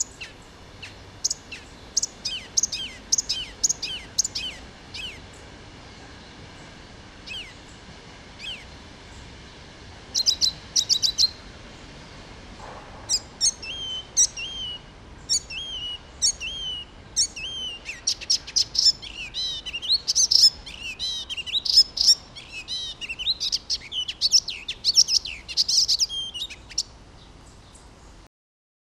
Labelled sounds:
Icterine Warbler (Hippolais icterina)
- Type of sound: song